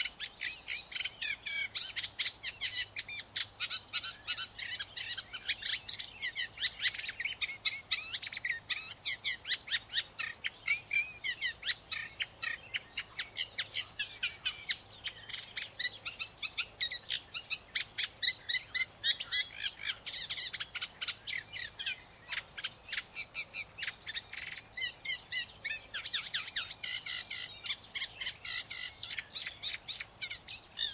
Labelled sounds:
Eurasian Reed Warbler (Acrocephalus scirpaceus)
- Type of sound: song